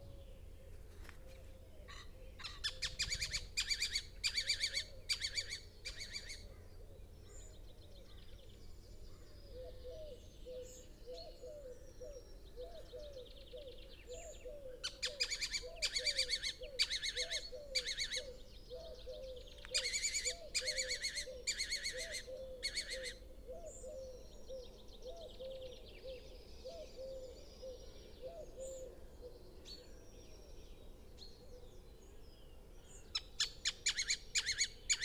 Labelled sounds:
Little Owl (Athene noctua)
- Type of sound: call
- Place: Ryedale District (near Helperthorpe), North Yorkshire, England, United Kingdom
- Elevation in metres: 70
- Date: 2017-03-25 04:32
- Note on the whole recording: Little owl call ... not filtered ... parabolic ... background noise ... recorded close to nest site